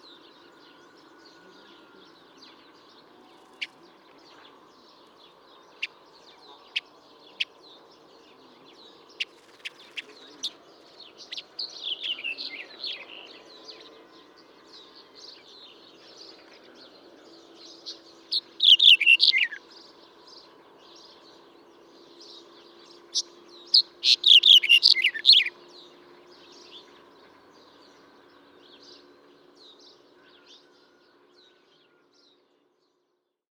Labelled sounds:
Black-headed Bunting (Emberiza melanocephala)
- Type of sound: call, song
- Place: Arzanjan, Tashk, Fars Province, Iran
- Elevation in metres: 1600
- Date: 2017-04-08 07:52